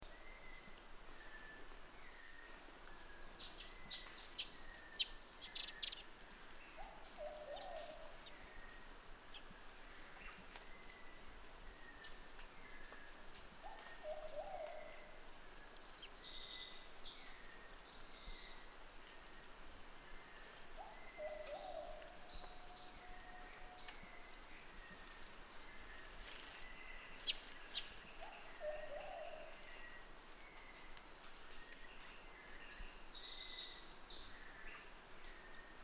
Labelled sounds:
Blue-browed Tanager (Tangara cyanotis)
- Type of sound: call
- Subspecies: lutleyi
- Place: Wildsumaco, 5km NW Guagua Sumaco, Napo, Ecuador
- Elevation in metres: 1300
- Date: 2011-01-26 16:00
- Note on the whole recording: multiple call types from a pair of birds